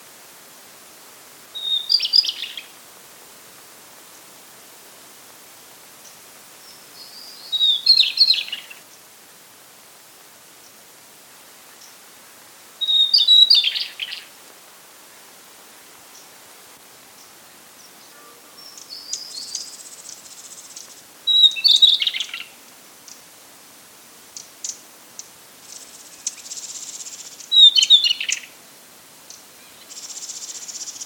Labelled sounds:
Taiwan Shortwing (Brachypteryx goodfellowi)
- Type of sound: song
- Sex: male
- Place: Taiwan, Nantou County, Taiwan Province
- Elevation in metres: 2300
- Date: 1983-04-12 09:20
- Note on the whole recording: One male in conifer forest with dense stands of dwarf bamboo at 2300m